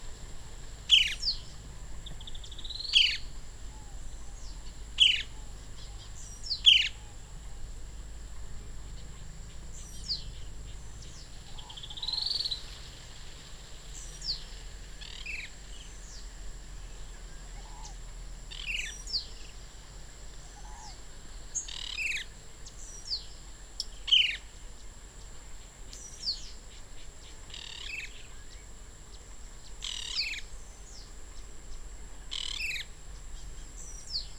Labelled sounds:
Boat-billed Flycatcher (Megarynchus pitangua)
- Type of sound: call
- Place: Pijijiapan, Chiapas, Mexico
- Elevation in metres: 0
- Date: 2017-09-06 12:00